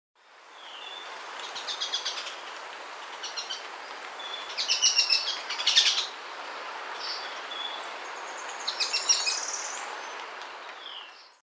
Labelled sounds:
Streak-capped Treehunter (Thripadectes virgaticeps)
- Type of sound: call
- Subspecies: virgaticeps
- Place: Carchi: Maldonado road, Ecuador
- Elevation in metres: 1550
- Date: 2002-02-02 06:40